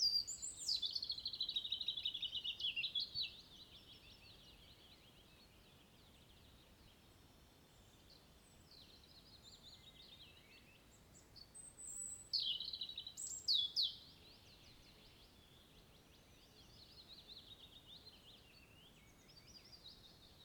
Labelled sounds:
European Robin (Erithacus rubecula)
- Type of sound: song